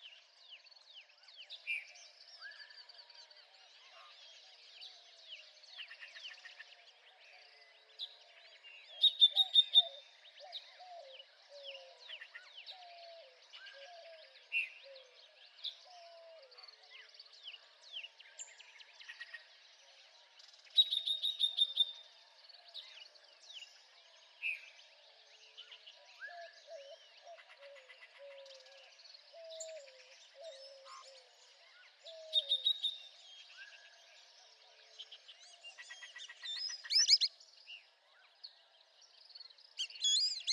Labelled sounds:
Yellow-breasted Chat (Icteria virens)
- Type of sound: song